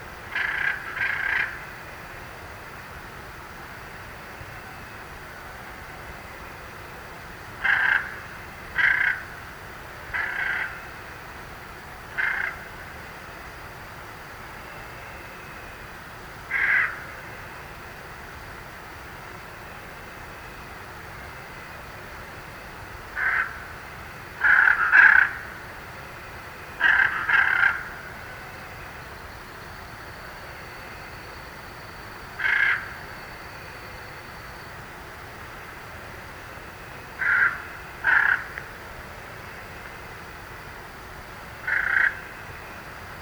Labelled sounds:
Hyacinth Macaw (Anodorhynchus hyacinthinus)
- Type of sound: call